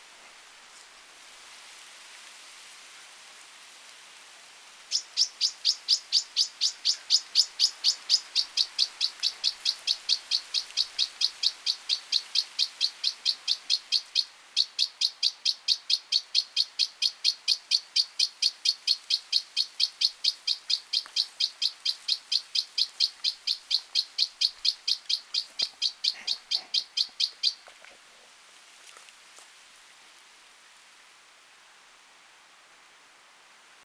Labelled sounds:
Brown-headed Honeyeater (Melithreptus brevirostris)
- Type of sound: call
- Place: Mt Ida, Heathcote, Greater Bendigo City, Victoria, Australia
- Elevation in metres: 360
- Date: 2015-10-15 14:53